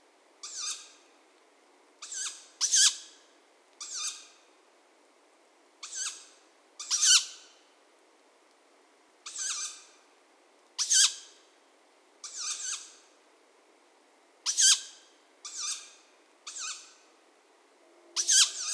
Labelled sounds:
Tawny Owl (Strix aluco)
- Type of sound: begging call